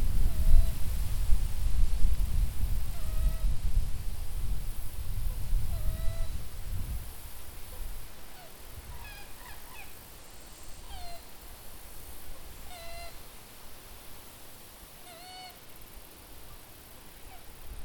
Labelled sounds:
Common Gallinule (Gallinula galeata)